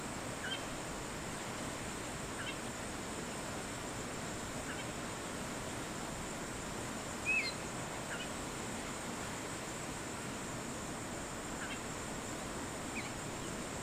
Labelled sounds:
Neumann's Starling (Onychognathus neumanni)
- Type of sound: call, calls
- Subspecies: neumanni
- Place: Ainguel, Guinea
- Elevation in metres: 900
- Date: 2022-05-26 10:00